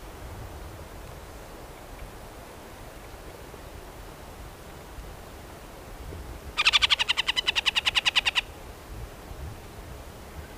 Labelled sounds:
Cinereous Harrier (Circus cinereus)
- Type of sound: alarm call (female)